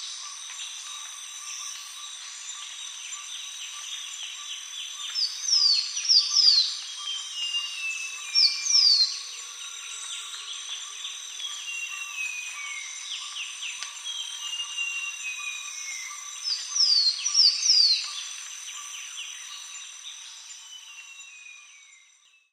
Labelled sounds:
Green Iora (Aegithina viridissima)
- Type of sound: song